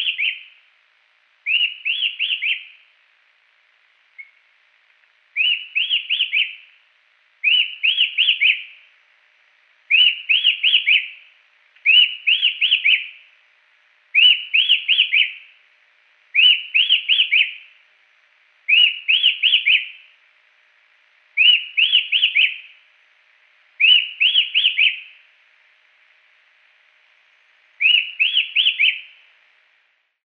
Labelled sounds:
Rufous-tailed Attila (Attila phoenicurus)
- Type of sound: song